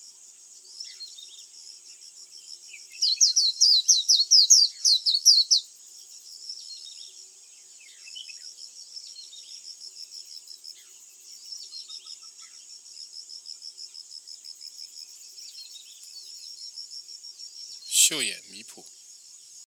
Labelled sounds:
Swinhoe's White-eye (Zosterops simplex)
- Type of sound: song